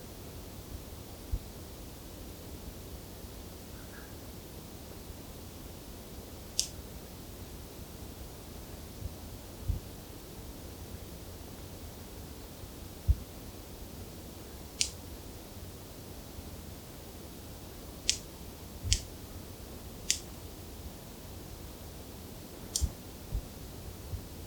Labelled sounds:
Southern Antpipit (Corythopis delalandi)
- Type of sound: song